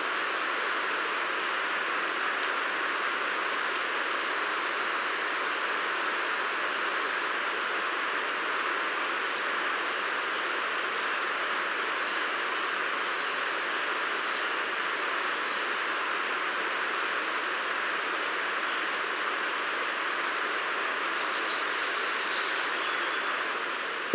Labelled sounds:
Tropical Parula (Setophaga pitiayumi)